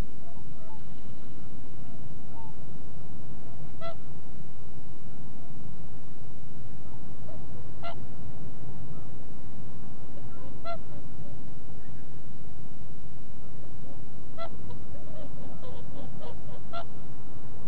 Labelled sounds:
Whooper Swan (Cygnus cygnus)
- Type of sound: nocturnal flight call